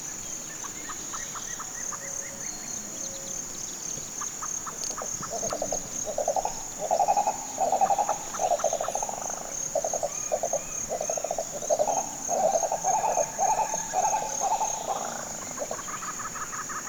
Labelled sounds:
Green Ibis (Mesembrinibis cayennensis)
- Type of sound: song